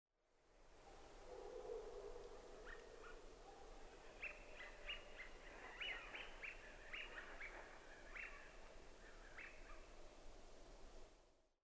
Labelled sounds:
Eurasian Wigeon (Mareca penelope)
- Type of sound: nocturnal flight call
- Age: adult
- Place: Leoncin, Poland
- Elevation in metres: 70
- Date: 2020-03-18 01:00